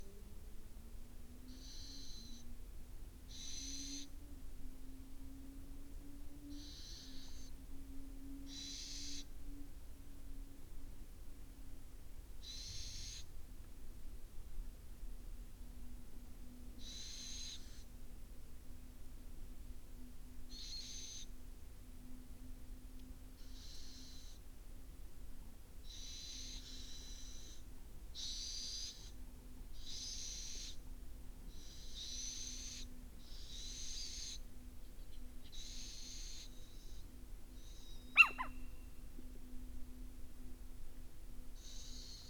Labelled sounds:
Little Owl (Athene noctua)
- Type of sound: call
- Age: juvenile
- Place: Ryedale District (near Helperthorpe), North Yorkshire, England, United Kingdom
- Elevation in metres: 70
- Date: 2017-07-03 22:47
- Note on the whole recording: Little owl calls ... two fledglings and adult ... not filtered ... parabolic ... background noise ... recorded close to nest site